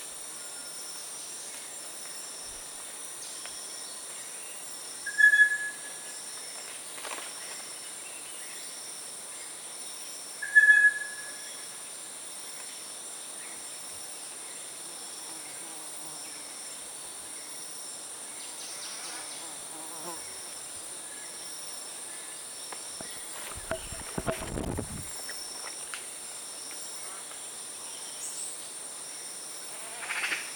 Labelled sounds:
Bornean Black Magpie (Platysmurus aterrimus)